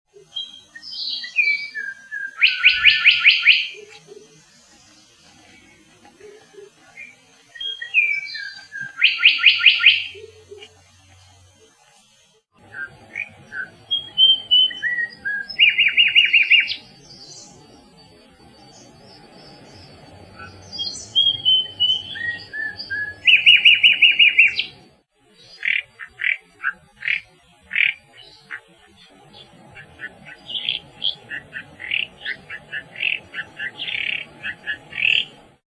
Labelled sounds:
Banded Wren (Thryophilus pleurostictus)
- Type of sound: song
- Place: Costa Rica Santa Rosa National Park, Costa Rica